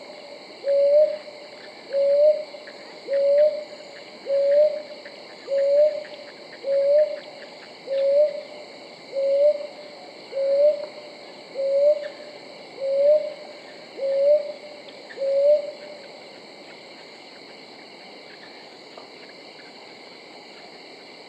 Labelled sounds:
Brown Hawk-Owl (Ninox scutulata)
- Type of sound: song